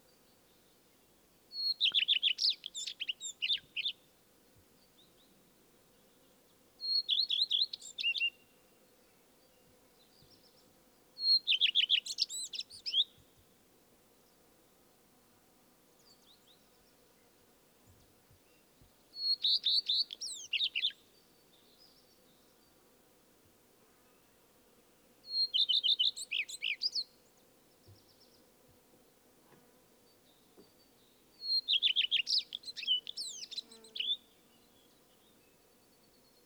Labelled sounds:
Common Redstart (Phoenicurus phoenicurus)
- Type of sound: song